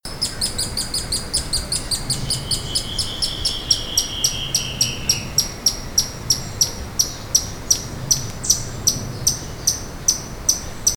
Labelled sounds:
Yellow-browed Tody-Flycatcher (Todirostrum chrysocrotaphum)
- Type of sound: song
- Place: RNA Halcon Colorado, Villavicencio, Meta, Colombia
- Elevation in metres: 850
- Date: 2011-03-25 07:00